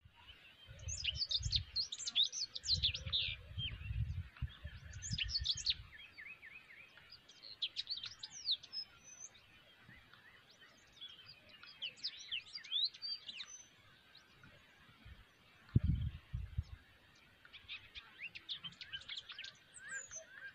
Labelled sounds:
Straw-tailed Whydah (Vidua fischeri)
- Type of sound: call, imitation, song
- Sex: male
- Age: adult
- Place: Kuku, Loitokitok, near kuku mix secondary school, Kenya
- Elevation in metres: 1500
- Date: 2021-01-06 13:02
- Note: bird on top of a small tree